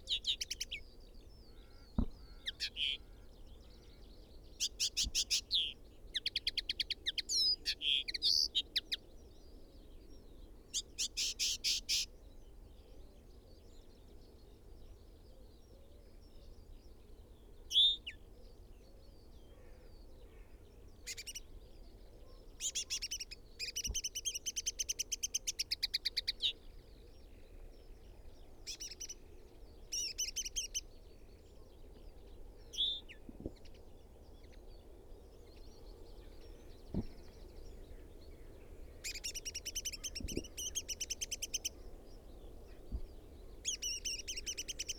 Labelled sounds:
Common Linnet (Linaria cannabina)